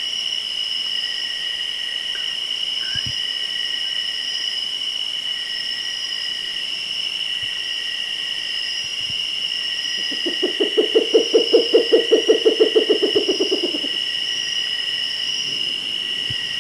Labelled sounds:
Mottled Owl (Strix virgata)
- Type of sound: song